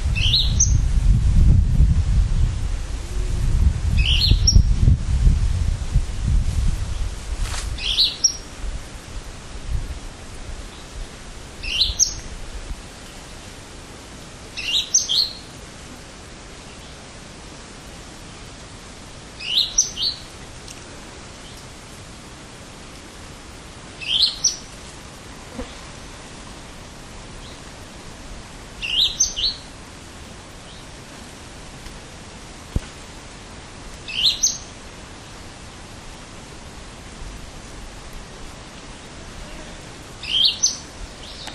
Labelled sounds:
Micronesian Myzomela (Myzomela rubratra)
- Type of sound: song